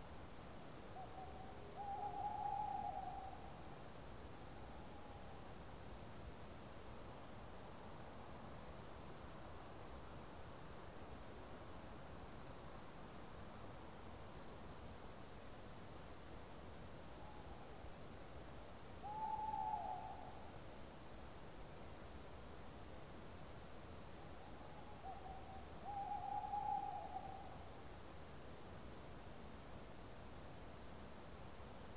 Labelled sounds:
Tawny Owl (Strix aluco)
- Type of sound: song